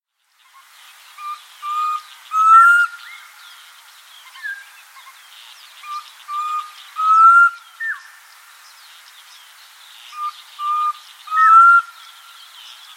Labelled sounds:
Black Cuckoo (Cuculus clamosus)
- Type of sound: song
- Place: Southwell, near Port Alfred, Eastern Cape, South Africa
- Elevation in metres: 260
- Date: 2017-12-16 08:27
- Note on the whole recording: Calling from exposed perch